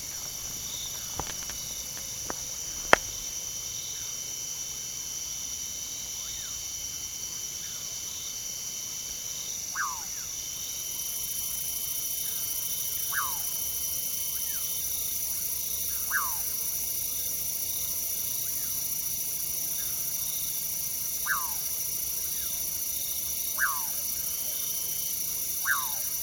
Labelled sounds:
Pauraque (Nyctidromus albicollis)
- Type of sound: call